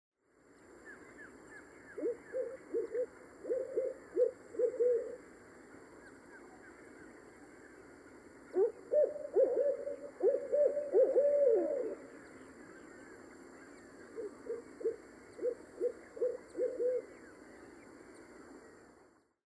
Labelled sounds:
Barred Owl (Strix varia)
- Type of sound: song
- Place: Orlando Wetlands, Christmas, Orange County, Florida, United States
- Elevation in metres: 0
- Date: 2013-10-14 07:39